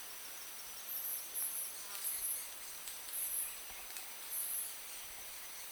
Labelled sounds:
Black Jacobin (Florisuga fusca)
- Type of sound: song
- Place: Ilhabela, São Paulo, Brazil
- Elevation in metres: 190
- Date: 2013-11-24 11:30